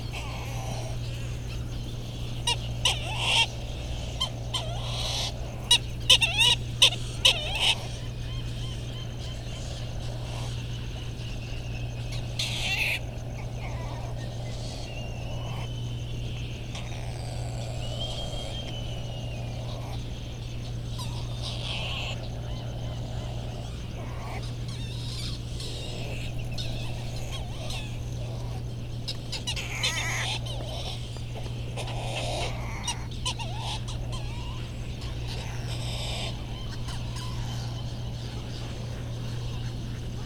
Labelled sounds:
Bonin Petrel (Pterodroma hypoleuca)